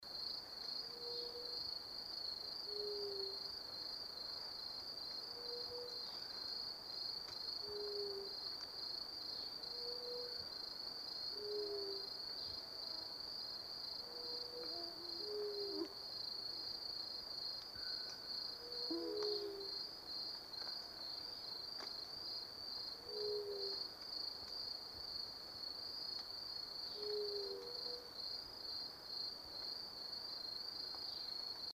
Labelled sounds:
Grey-fronted Dove (Leptotila rufaxilla)
- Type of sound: duet, song
- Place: Jejui-mi, casa de Kim, RN Bosque Mbaracayú, Canindeyú, Paraguay
- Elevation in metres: 190
- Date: 1996-06-20 10:30
- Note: Aunque la calidad no es muy buena, es un interesante ejemplo de un probable dúo; solo uno de los dos ejemplares fue observado (y mejor calidad: XC416017 y XC416018); sotobosque del bosque alto; cielo cubierto, con llovizna muy fina